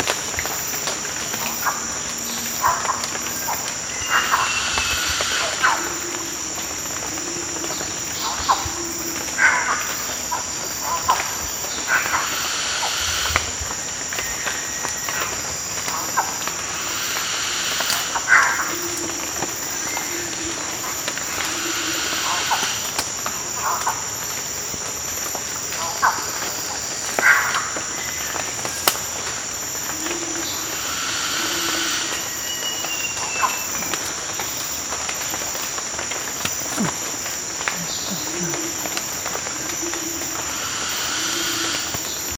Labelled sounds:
Tan-capped Catbird (Ailuroedus geislerorum)
- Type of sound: call